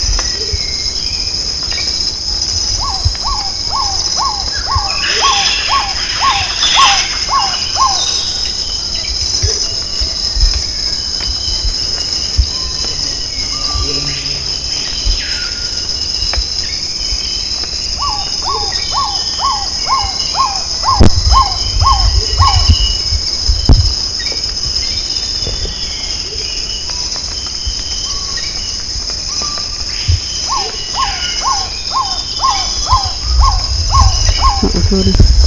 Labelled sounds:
Black-tailed Trogon (Trogon melanurus)
- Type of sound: call